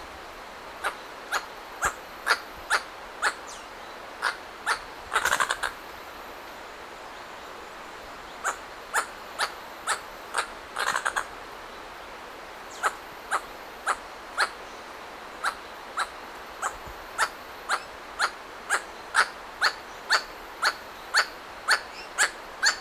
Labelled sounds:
Black-throated Toucanet (Aulacorhynchus atrogularis)
- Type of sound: call